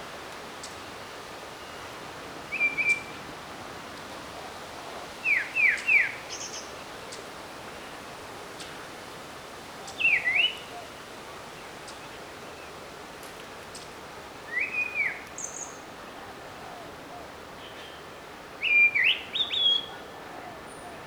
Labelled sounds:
Black-breasted Thrush (Turdus dissimilis)